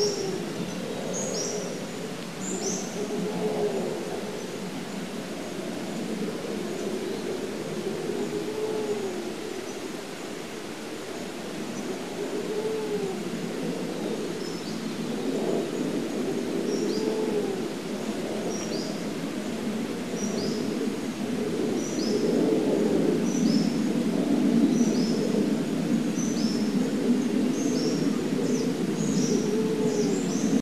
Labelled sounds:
Brown Wood Owl (Strix leptogrammica)
- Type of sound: song